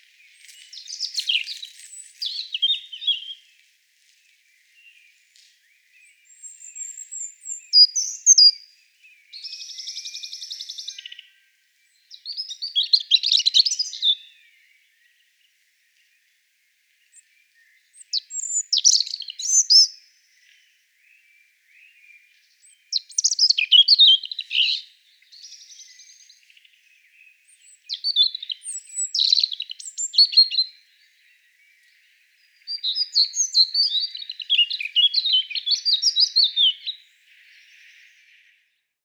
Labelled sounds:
European Robin (Erithacus rubecula)
- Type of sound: song